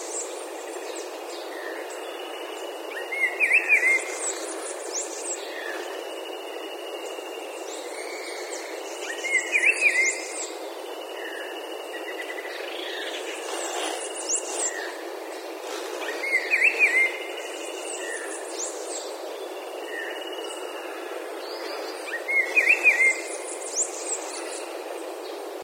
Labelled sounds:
Slate-colored Grosbeak (Saltator grossus)
- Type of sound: song